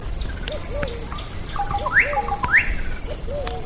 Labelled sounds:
Slate-colored Boubou (Laniarius funebris)
- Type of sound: call
- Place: Robert's Camp, Lake Baringo, Kenya
- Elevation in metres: 970
- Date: 2010-09-09 11:00